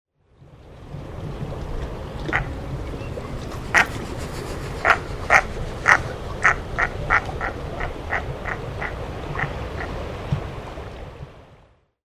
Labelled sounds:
Common Merganser (Mergus merganser)
- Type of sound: flight call
- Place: Marone, Provincia di Brescia, Lombardia, Italy
- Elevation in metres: 190
- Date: 2019-06-09 09:30
- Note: Flying near a rocky wall